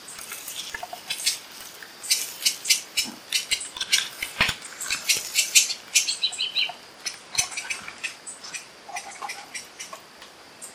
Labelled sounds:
Red-crowned Ant Tanager (Habia rubica)
- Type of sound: song
- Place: Antonina, Parana Pousada Vila Flor Sede Orninthos, Brazil
- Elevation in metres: 70
- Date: 2019-04-18 8:27